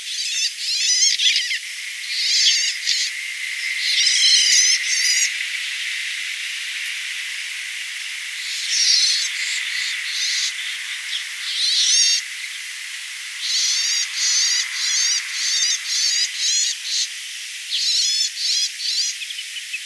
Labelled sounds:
Woodchat Shrike (Lanius senator)
- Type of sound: begging call
- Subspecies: badius
- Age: juvenile
- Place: Serra de Tramuntana (near Calvià), Islas Baleares, Islas Baleares, Spain
- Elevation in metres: 300
- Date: 2018-08-07 10:00
- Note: constant begging call of a fledged juvenile